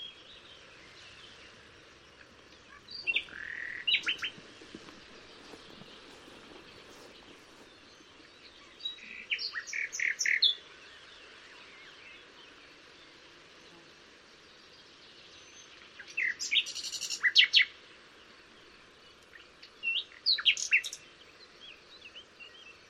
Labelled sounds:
Common Nightingale (Luscinia megarhynchos)
- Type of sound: song